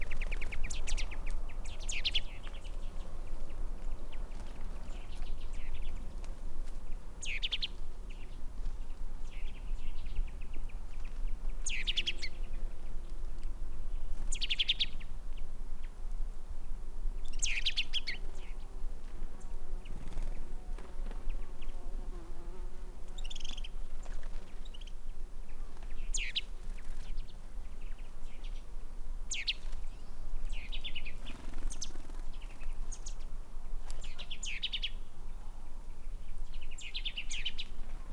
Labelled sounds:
Common Chaffinch (Fringilla coelebs)
- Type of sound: call
- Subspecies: maderensis
- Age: adult
- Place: Seixal, Madeira, Portugal
- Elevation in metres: 1200
- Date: 2022-08-27 19:00
- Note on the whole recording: Calls of flock of finches and flap wings. Habitat: Fanal forest, recreational area